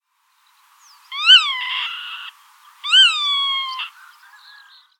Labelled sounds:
Northern Lapwing (Vanellus vanellus)
- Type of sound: call
- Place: Fuhlensee, Dithmarschen, Schleswig-Holstein, Germany
- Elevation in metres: 0
- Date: 2011-04-23
- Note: in partly uncultivated pasture near reeds